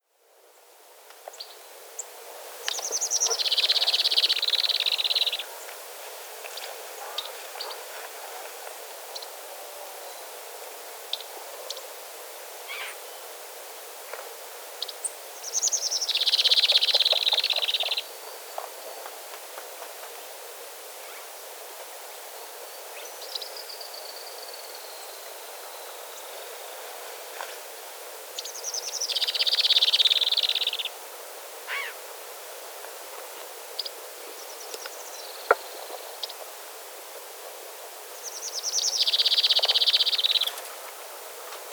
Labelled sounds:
Greenish Yellow Finch (Sicalis olivascens)
- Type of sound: song
- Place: Putre, Chile
- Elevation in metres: 3500
- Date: 2019-08-04 16:00